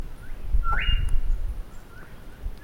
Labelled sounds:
Pale-browed Tinamou (Crypturellus transfasciatus)
- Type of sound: call
- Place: Via Achima/Los Corrales, near Reserva Jorupe (sharp S-curve), Macara, Loja, Ecuador
- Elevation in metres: 800
- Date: 2020-02-07 16:39